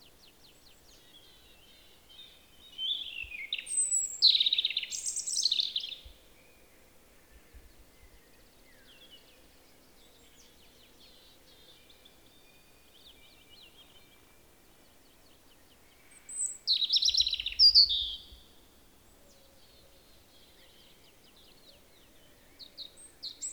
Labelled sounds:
European Robin (Erithacus rubecula)
- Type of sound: song